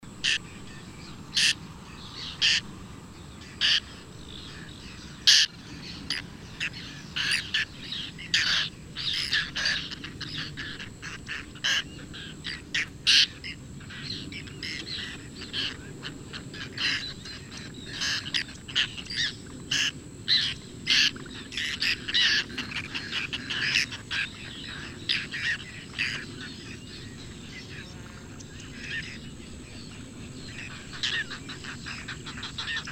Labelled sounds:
Whiskered Tern (Chlidonias hybrida)
- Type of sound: alarm call, begging call, call, flight call
- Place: Embut, Delta de l'Ebre, Catalunya, Spain
- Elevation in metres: 0
- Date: 2014-07-19 08:57